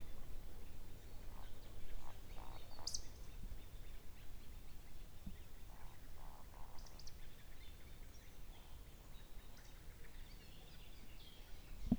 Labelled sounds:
Eurasian Woodcock (Scolopax rusticola)
- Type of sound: song
- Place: Mata do Estado, Portugal
- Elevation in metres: 300
- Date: 2023-04-24 20:51